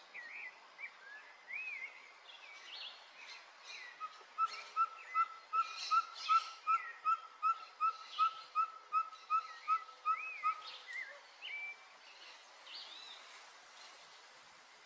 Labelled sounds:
Ferruginous Pygmy Owl (Glaucidium brasilianum)
- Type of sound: song